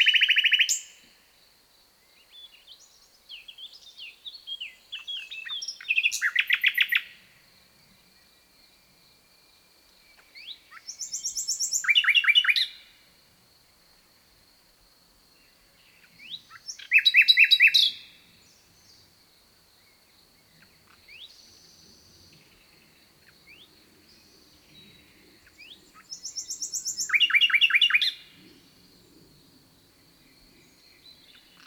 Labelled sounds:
Common Nightingale (Luscinia megarhynchos)
- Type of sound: song